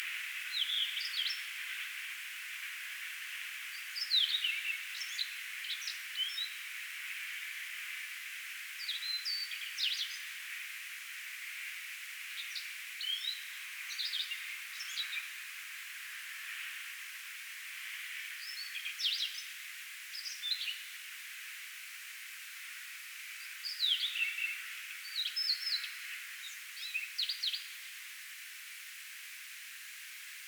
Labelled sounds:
Siberian Rubythroat (Calliope calliope)
- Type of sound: song
- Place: Rechka Mishiha village at Baikal Ringing Station, Tankhoy, Irkutsk, Russian Federation
- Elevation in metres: 461
- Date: 2018-05-30 01:18